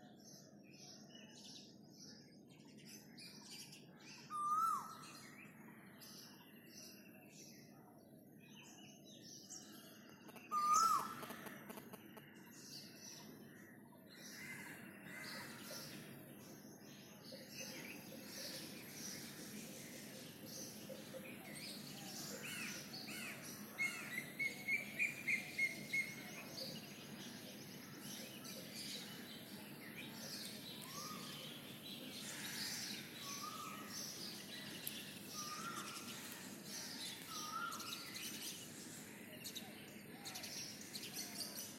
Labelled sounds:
Asian Koel (Eudynamys scolopaceus)